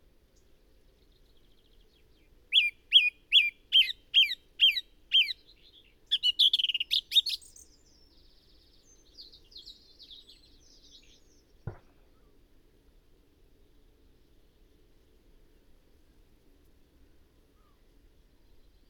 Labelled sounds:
Song Thrush (Turdus philomelos)
- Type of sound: song